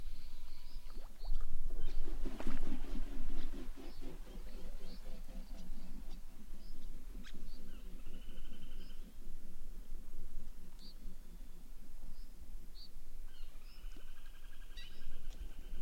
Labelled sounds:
Muscovy Duck (Cairina moschata)
- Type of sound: wingbeats
- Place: Honey Pond, Karanambu Ranch, Guyana
- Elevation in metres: 100
- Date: 2010-03-19 18:00